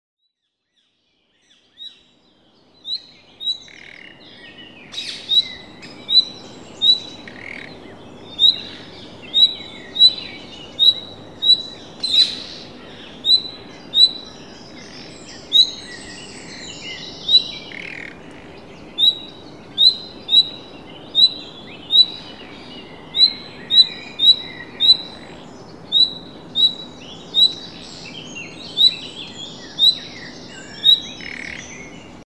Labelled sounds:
Common Nightingale (Luscinia megarhynchos)
- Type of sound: alarm call
- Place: Altrhein, Friesenheimer Insel, Mannheim, Baden-Wurttemberg, Germany
- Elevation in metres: 90
- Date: 2015-06-14 06:42
- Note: Warning calls of a bird sitting in mid level of vegetation in a patch of bushes bordering a riverine forest. Recording Equipment: Sennheiser ME 67, Sound devices 702